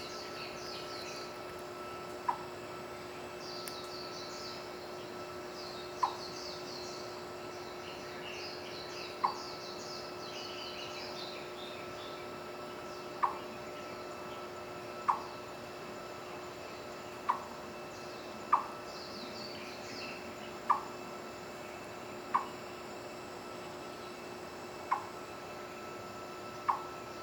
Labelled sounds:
Taiwan Barbet (Psilopogon nuchalis)